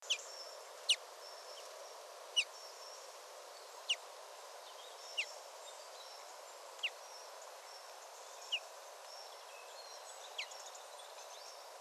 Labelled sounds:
Common Chaffinch (Fringilla coelebs)
- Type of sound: flight call
- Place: Forêt de Sénart (near Draveil), Essonne, Île-de-France, France
- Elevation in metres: 90
- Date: 2006-09-30 08:00